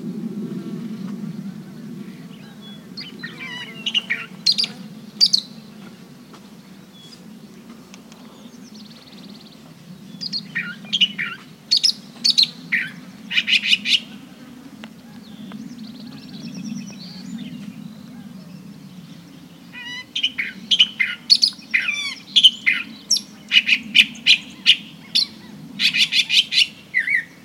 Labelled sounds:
California Thrasher (Toxostoma redivivum)
- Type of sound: song